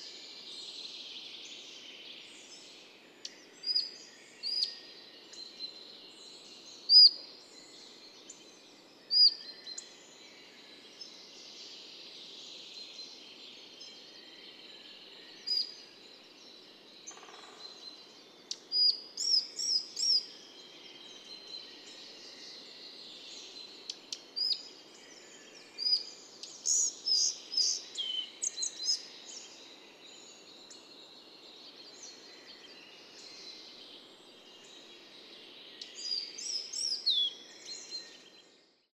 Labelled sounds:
Collared Flycatcher (Ficedula albicollis)